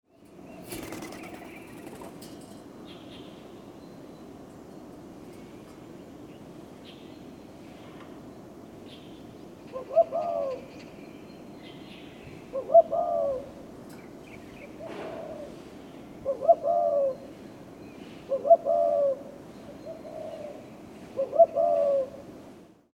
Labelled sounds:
Spotted Dove (Spilopelia chinensis)
- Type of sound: song, wing beats
- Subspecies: chinensis
- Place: Tianlin Community, Shanghai, China
- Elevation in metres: 10
- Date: 2021-05-29 06:00